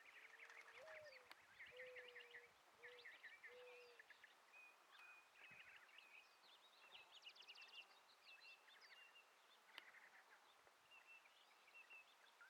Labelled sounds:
Mourning Dove (Zenaida macroura)
- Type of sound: song
- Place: Sonoita, Santa Cruz County, Arizona, United States
- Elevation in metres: 1500
- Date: 2016-07-04 12:00